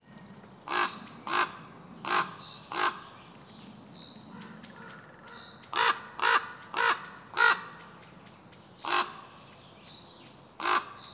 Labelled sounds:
Northern Raven (Corvus corax)
- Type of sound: call
- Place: Frankfurt am Main, Darmstadt, Hessen, Germany
- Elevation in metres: 150
- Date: 2021-04-30 15:00